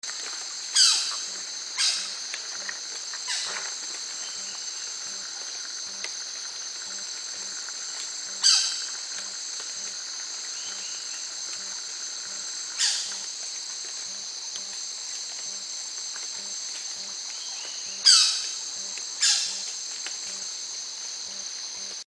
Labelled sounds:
Black-necked Red Cotinga (Phoenicircus nigricollis)
- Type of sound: Call
- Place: Purite River, 70 Km north of Leticia, Amazonas, Colombia
- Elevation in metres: 140
- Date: 2009-07-04 06:30
- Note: A couple. Forest interior